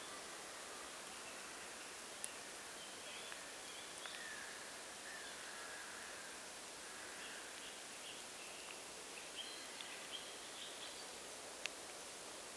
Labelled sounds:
Northern Goshawk (Accipiter gentilis)
- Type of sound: song